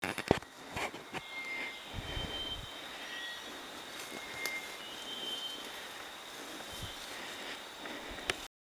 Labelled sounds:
Chestnut-breasted Wren (Cyphorhinus thoracicus)
- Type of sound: song
- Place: Ciudad Bolívar, Antioquia, Colombia
- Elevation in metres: 2400
- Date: 2017-01-28 08:00